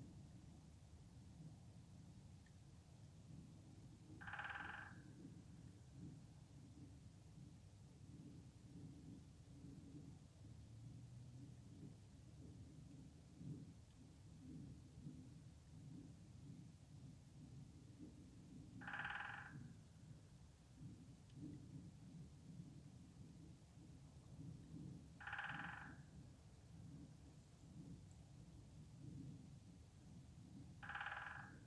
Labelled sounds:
Great Spotted Woodpecker (Dendrocopos major)
- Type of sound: drumming